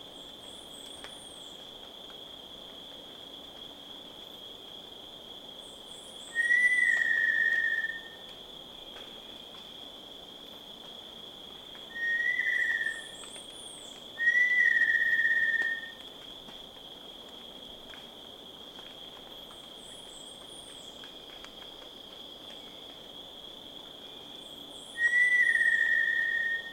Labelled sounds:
Little Tinamou (Crypturellus soui)
- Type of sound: song